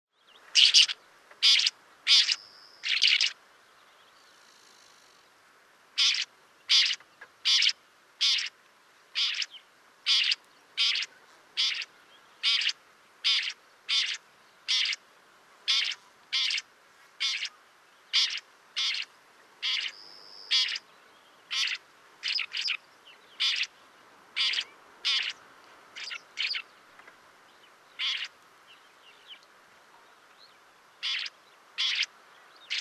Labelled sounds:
Somali Fiscal (Lanius somalicus)
- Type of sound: song
- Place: South of Yabello, Ethiopia
- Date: 2015-12-15 11:00